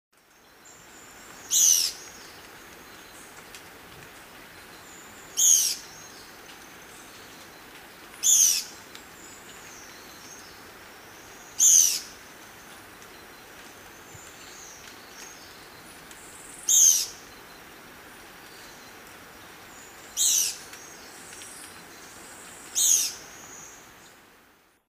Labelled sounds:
Esmeraldas Antbird (Sipia nigricauda)
- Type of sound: call
- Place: Esmeraldas: Río Negro Chico, S of Alto Tambo, Ecuador
- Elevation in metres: 1100